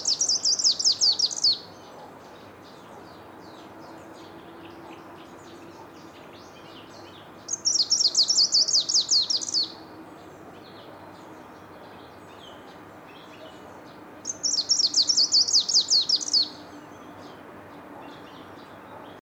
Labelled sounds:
Greenish Warbler (Phylloscopus trochiloides)
- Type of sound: song